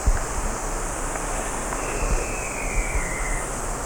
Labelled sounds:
Swallow-tailed Nightjar (Uropsalis segmentata)
- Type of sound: song
- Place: Ecuador Parque Nacional Podocarpus, sector Cajanuma, Loja, Ecuador
- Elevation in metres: 3000
- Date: 1996-11-15